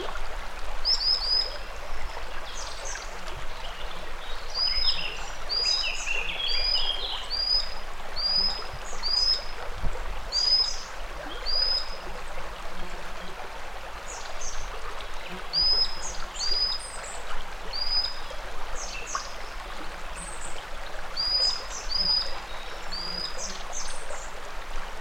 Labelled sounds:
Common Sandpiper (Actitis hypoleucos)
- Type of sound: alarm call
- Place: Gmina Komańcza (near Darow), sanocki, Województwo podkarpackie, Poland
- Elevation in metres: 420
- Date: 2018-05-29 18:20